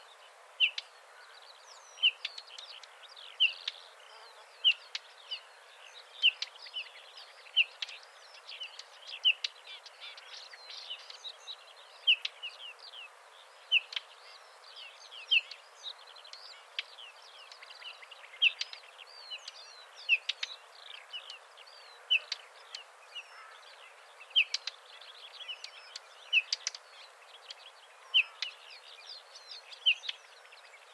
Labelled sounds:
Whinchat (Saxicola rubetra)
- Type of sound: alarm call
- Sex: female, male
- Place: Przychód, Gmina Szreńsk, Mława County, Masovian Voivodeship, Poland
- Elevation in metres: 110
- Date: 2013-06-28 11:00